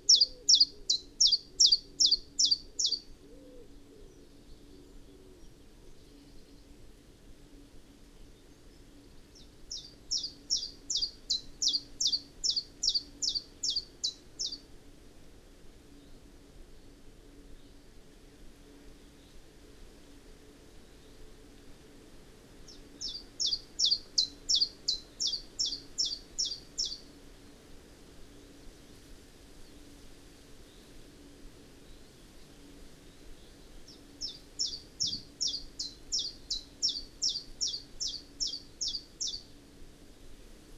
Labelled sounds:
Common Chiffchaff (Phylloscopus collybita)
- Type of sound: song